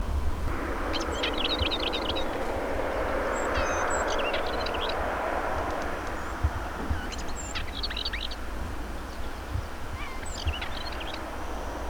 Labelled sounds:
Balearic Warbler (Curruca balearica)
- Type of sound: song
- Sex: male
- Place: Serra de Tramuntana (near Pollença), Islas Baleares, Islas Baleares, Spain
- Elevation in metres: 260
- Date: 2017-06-20 07:00